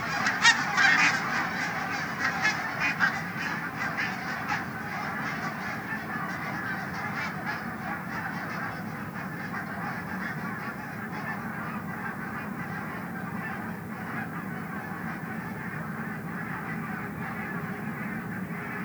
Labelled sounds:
Barnacle Goose (Branta leucopsis)
- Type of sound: flight call